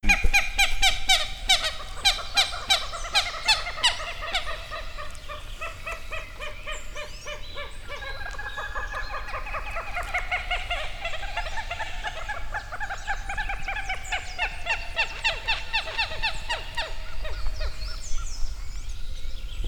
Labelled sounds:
Common Gallinule (Gallinula galeata)
- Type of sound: call
- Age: adult
- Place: Botanical Garden UFJF (near Juiz de Fora), Juiz de Fora, Minas Gerais, Brazil
- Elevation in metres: 700
- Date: 2019-10-26 07:36